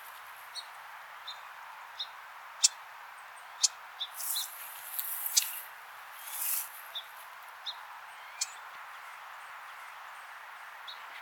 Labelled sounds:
Marsh Wren (Cistothorus palustris)
- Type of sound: song